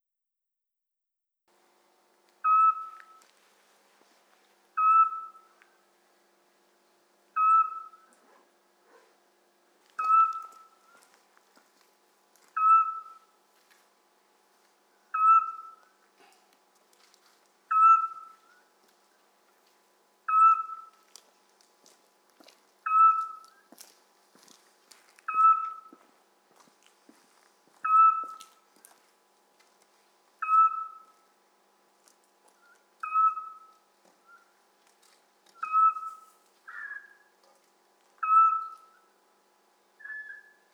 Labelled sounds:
Eurasian Scops Owl (Otus scops)
- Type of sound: song
- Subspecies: cycladum
- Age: adult
- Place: İbradı, Antalya, Turkey
- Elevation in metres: 500
- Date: 2023-05-06 22:00